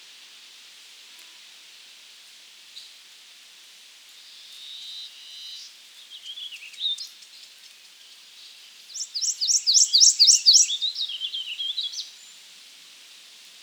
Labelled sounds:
Prothonotary Warbler (Protonotaria citrea)
- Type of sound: song